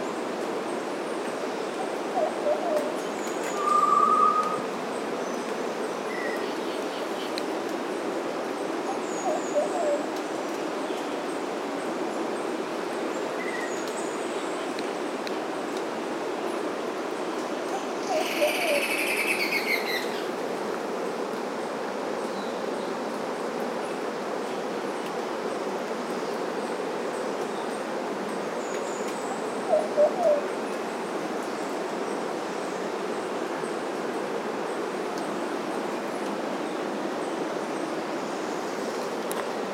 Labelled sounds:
Grey Tinamou (Tinamus tao)
- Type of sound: song